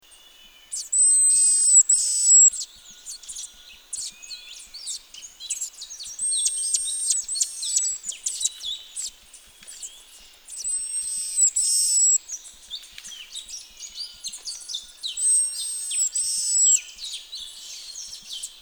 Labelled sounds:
Masked Tanager (Stilpnia nigrocincta)
- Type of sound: song?
- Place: Shaime cutoff road, Zamora-Chinchipe, Ecuador
- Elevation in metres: 940
- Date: 2011-08-14 07:50
- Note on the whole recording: natural vocalization; from a bird sitting on top of a tall exposed tree